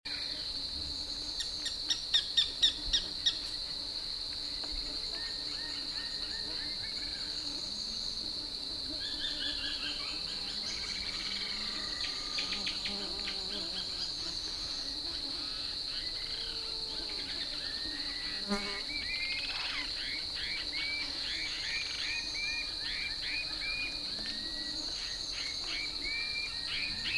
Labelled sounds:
Bronzy Jacamar (Galbula leucogastra)